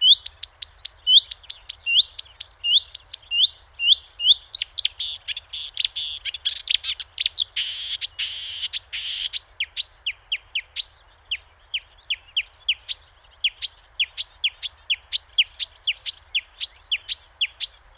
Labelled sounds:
Marsh Warbler (Acrocephalus palustris)
- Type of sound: song